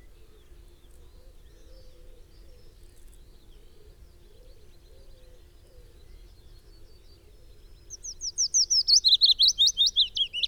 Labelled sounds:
Willow Warbler (Phylloscopus trochilus)
- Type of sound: song